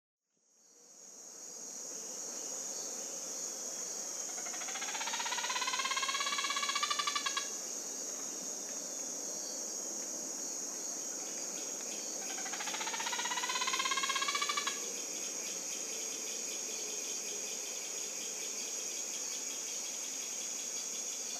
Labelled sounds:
Peruvian Recurvebill (Syndactyla ucayalae)
- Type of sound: song
- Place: Serra dos Carajás. Rio Itacaiúnas, Brazil
- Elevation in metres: 200
- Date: 2015-07-16 09:00